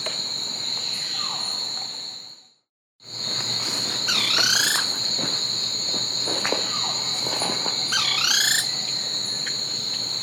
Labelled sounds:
Rufous-breasted Wren (Pheugopedius rutilus)
- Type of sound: call